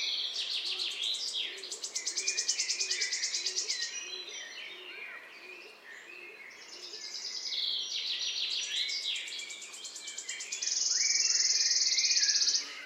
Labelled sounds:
Wood Warbler (Phylloscopus sibilatrix)
- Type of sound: song